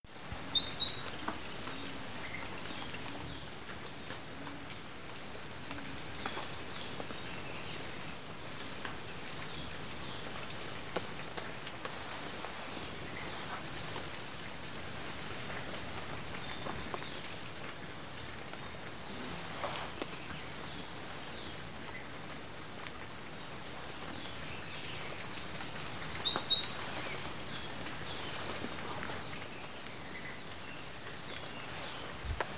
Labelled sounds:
Tanager Finch (Oreothraupis arremonops)
- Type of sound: song
- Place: Ventanas Jardín Antioquia, Colombia
- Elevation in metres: 2900
- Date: 2020-01-24 06:35